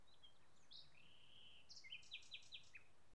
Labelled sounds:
Common Nightingale (Luscinia megarhynchos)
- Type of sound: song
- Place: Verrone, Biella, Piedmont, Italy
- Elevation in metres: 260
- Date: 2014-05-20 08:00